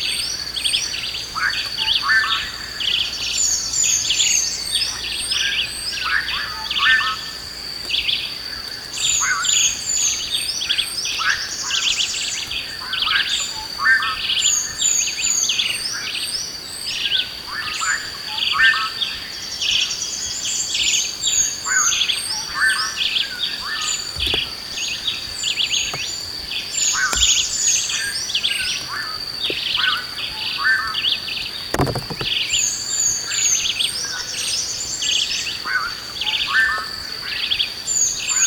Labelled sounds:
Chestnut-headed Tanager (Thlypopsis pyrrhocoma)
- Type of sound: song